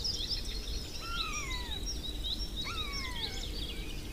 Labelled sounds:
Common Buzzard (Buteo buteo)
- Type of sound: call
- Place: Poelhuis Boerderijcamping (near Winterswijk Meddo), Winterswijk, Gelderland, Netherlands
- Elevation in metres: 30
- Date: 2022-05-04 05:54